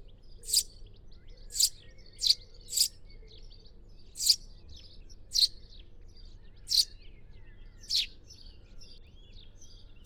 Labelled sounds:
Eurasian Tree Sparrow (Passer montanus)
- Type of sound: call